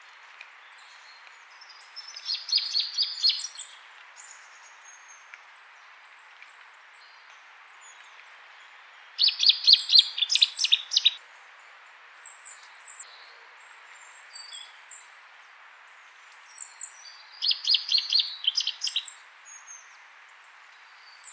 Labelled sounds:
Cetti's Warbler (Cettia cetti)
- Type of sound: song
- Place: Saint-Pavace, Sarthe, Pays de la Loire, France
- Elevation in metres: 50
- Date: 2021-01-28 14:00